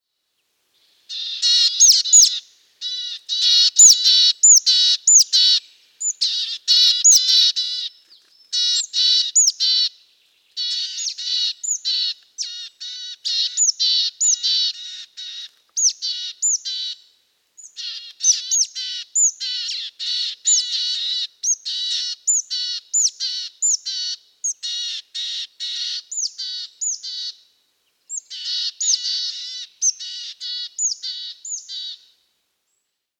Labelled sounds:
Willow Tit (Poecile montanus)
- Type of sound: alarm call, call
- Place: Gmina Susiec (near Nowiny), Tomaszów Lubelski County, Lublin Voivodeship, Poland
- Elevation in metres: 260
- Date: 2023-04-09 13:30